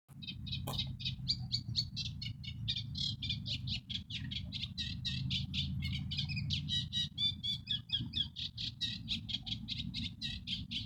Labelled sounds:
Eurasian Reed Warbler (Acrocephalus scirpaceus)
- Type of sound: song
- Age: adult
- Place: Amsterdam, Amsterdam, Noord-Holland, Netherlands
- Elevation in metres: 0
- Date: 2020-05-09 10:10
- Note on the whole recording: Was singing in the reed, a very long song (four minutes)